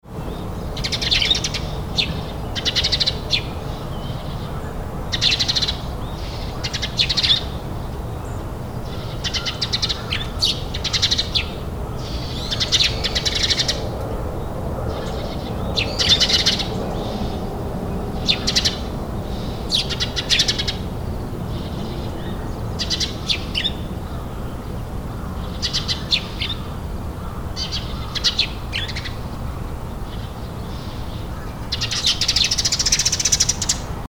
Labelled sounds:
Eurasian Tree Sparrow (Passer montanus)
- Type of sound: call
- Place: Nara-shi, Nara-ken, Japan
- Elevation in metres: 120
- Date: 2018-03-15 06:30